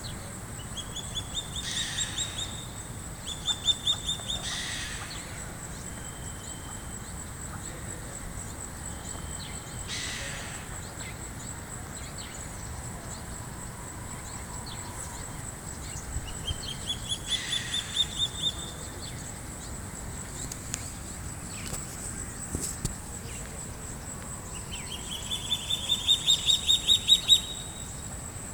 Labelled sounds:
Gabar Goshawk (Micronisus gabar)
- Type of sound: call